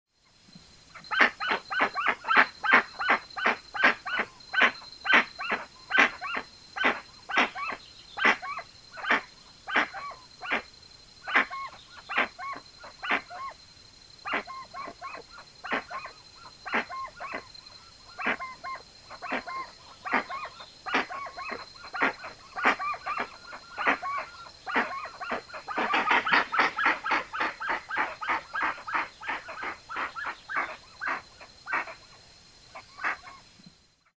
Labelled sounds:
Yungas Guan (Penelope bridgesi)
- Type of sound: call
- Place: Acambuco, General José de San Martín, Salta, Argentina
- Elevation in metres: 1000
- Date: 2005-03-24